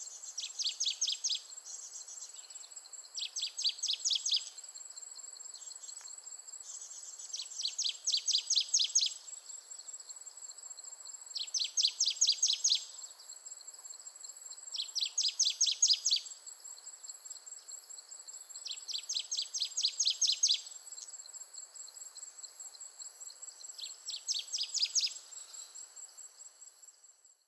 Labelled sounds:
Rufescent Prinia (Prinia rufescens)
- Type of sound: song